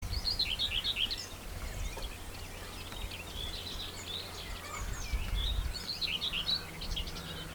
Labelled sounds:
Common Whitethroat (Curruca communis)
- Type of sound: song
- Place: Petriano, Provincia di Pesaro e Urbino, Marche, Italy
- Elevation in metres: 190
- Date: 2016-05-21 13:30
- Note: in the middle-low hills, with wheat fields and bushes